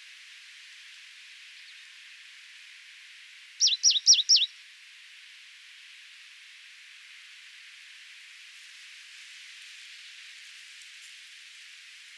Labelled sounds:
Dusky Warbler (Phylloscopus fuscatus)
- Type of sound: song